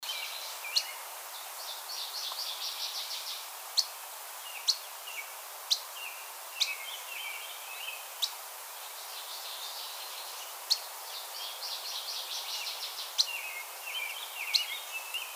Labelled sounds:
Least Flycatcher (Empidonax minimus)
- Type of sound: call
- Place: Elsen's Hill, DuPage County, Illinois, United States
- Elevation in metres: 240
- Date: 2016-05-16 06:25